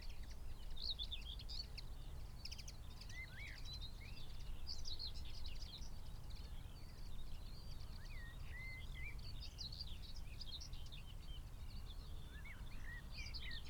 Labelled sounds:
Common Whitethroat (Curruca communis)
- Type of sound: song